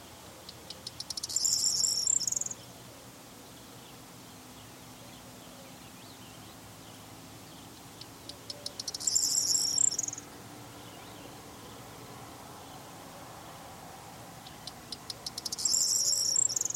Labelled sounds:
Corn Bunting (Emberiza calandra)
- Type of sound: song
- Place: Province de Boulemane, Fès-Meknès, Morocco
- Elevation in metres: 950
- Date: 2020-05-04 05:25